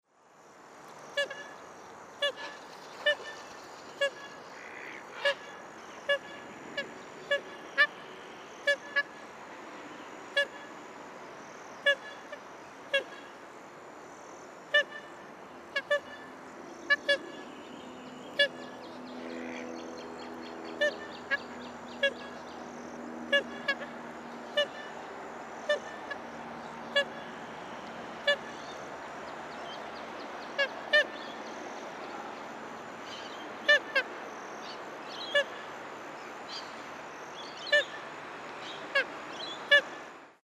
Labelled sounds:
Magpie Goose (Anseranas semipalmata)
- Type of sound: call
- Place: Cairns, Queensland, Australia
- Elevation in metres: 0
- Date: 2015-08-11 08:00